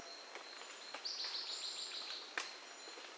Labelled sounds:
Spot-backed Antbird (Hylophylax naevius)
- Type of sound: call
- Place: Iturralde, Departamento de La Paz, Bolivia
- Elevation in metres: 360
- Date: 2017-11-11 11:00
- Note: Mystery, just one recording, crappy. Amplified, high-pass 250-300 Hz. ID Dan Lane